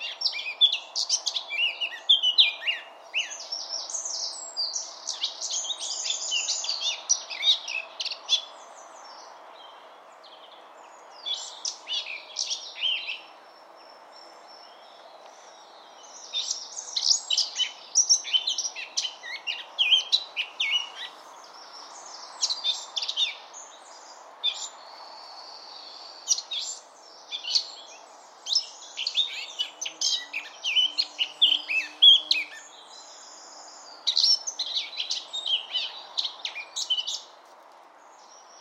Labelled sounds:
Eurasian Blackcap (Sylvia atricapilla)
- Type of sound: song